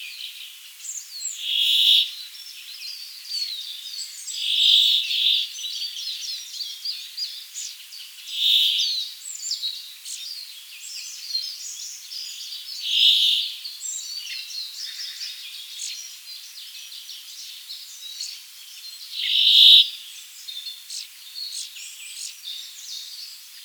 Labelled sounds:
Brambling (Fringilla montifringilla)
- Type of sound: song